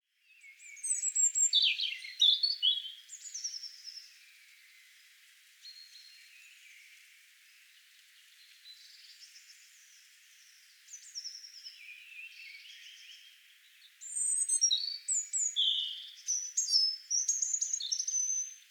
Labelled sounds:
European Robin (Erithacus rubecula)
- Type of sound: song
- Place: Schaumburg (near Niedernwöhren), Niedersachsen, Germany
- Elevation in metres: 70
- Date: 2021-03-14 11:36